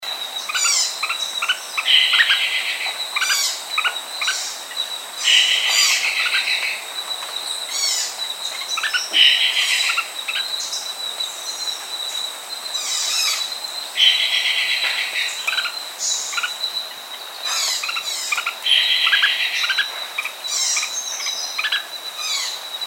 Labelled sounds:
White-throated Barbtail (Premnoplex tatei)
- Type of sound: call
- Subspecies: pariae
- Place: Cerro Humo, Paria Peninsula, Sucre, Venezuela
- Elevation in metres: 950
- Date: 2005-10-29 13:30